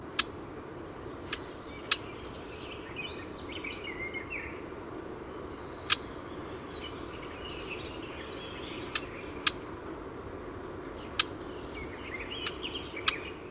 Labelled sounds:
Blyth's Reed Warbler (Acrocephalus dumetorum)
- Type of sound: call
- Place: Vuontee, Laukaa, Central Finland, Finland
- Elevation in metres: 90
- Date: 2010-07-10 07:00